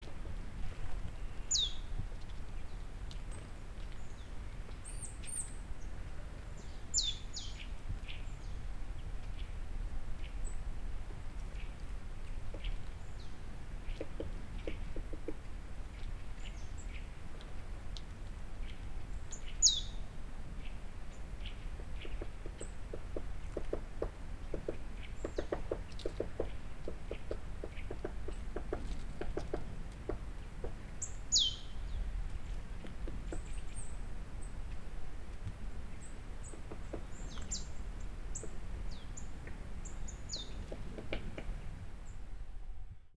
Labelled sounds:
Marsh Tit (Poecile palustris)
- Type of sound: call
- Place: Gmina Iłowo-Osada (near Iłowo-Osada), Działdowo County, Warmian-Masurian Voivodeship, Poland
- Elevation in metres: 140
- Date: 2013-11-24 11:30